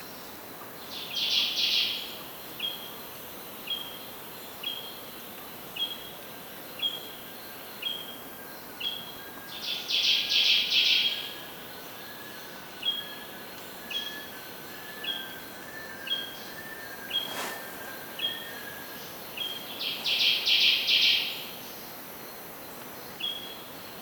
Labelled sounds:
Evergreen Forest Warbler (Bradypterus lopezi)
- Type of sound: call
- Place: Vikongwa camp and general area, Ndundulu, Udzungwa Mts, Tanzania
- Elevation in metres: 1510
- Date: 2018-11-04 11:50
- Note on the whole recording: Have cut spp. away